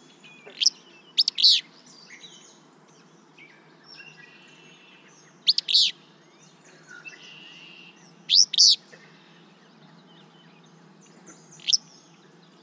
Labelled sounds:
Willow Flycatcher (Empidonax traillii)
- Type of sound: song